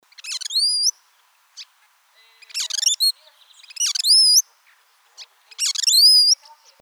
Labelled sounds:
Crested Becard (Pachyramphus validus)
- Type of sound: song
- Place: Parque Estadual Mata dos Godoy, Brazil
- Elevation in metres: 600
- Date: 2014-09-09 08:00